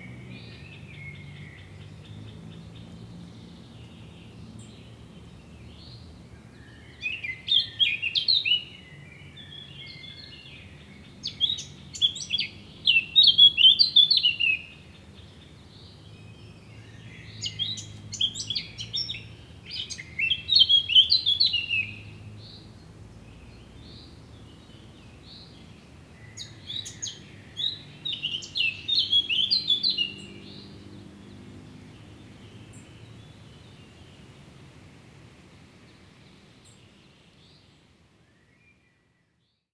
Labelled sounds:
Eurasian Blackcap (Sylvia atricapilla)
- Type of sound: song